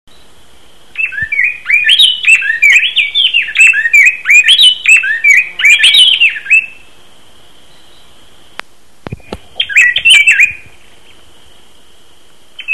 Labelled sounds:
Grey-breasted Wood Wren (Henicorhina leucophrys)
- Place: Ridgetop, Cord. Vaquero, San Martin, Peru
- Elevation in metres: 1500
- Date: 2005-07-27 16:00